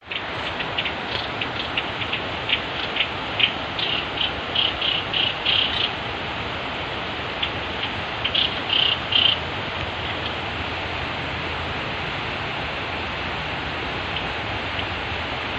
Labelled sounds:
Placid Greenbul (Phyllastrephus placidus)
- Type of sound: call
- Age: adult
- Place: Rongai, Rombo, Kilimanjaro Region, Tanzania
- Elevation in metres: 2000
- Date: 2021-03-07 11:36